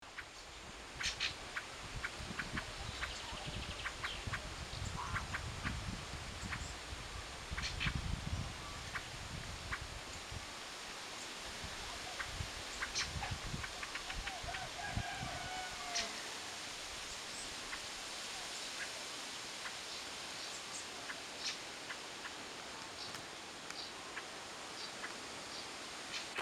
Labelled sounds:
Fieldfare (Turdus pilaris)
- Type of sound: call
- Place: Toky, Pidvolochys'kyi district, Ternopil's'ka oblast, Ukraine
- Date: 2017-06-04 11:35